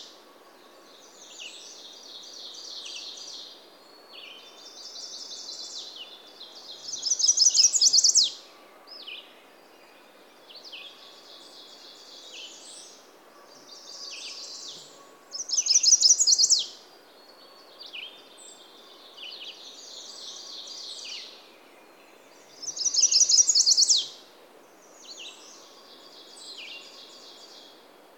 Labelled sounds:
Chestnut-sided Warbler (Setophaga pensylvanica)